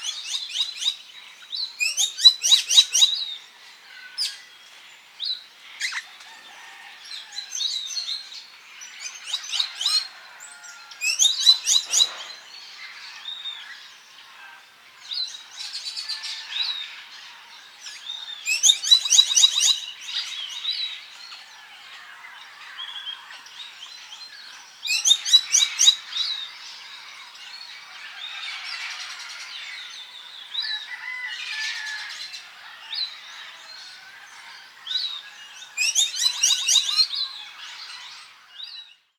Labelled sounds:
Carib Grackle (Quiscalus lugubris)
- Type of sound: song